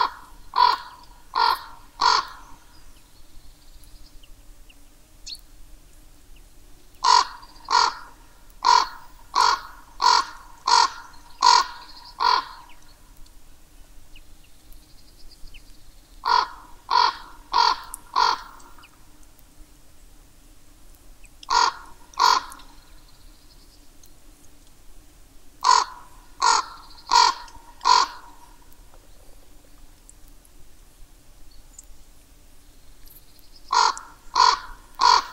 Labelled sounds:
Northern Raven (Corvus corax)
- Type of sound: call